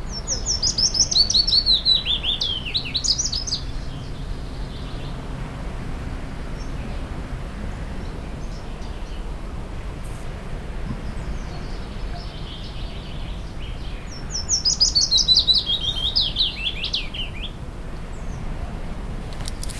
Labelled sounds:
Willow Warbler (Phylloscopus trochilus)
- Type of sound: song